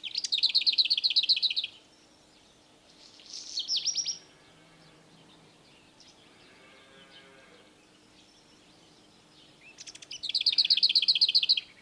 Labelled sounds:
Lesser Whitethroat (Curruca curruca)
- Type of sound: song